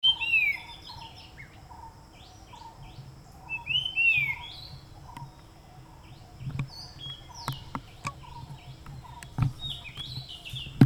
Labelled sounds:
Puff-throated Babbler (Pellorneum ruficeps)
- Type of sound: song
- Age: adult
- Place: Rajma, Balaghat, Madhya Pradesh, India
- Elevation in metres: 550
- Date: 2019-06-24 08:00